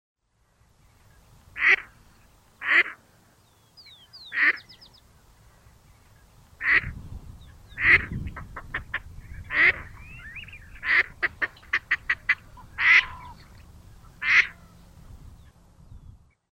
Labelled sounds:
Crested Duck (Lophonetta specularioides)
- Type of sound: alarm call
- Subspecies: specularioides
- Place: Laguna Nimez, El Calafate, Santa Cruz, Argentina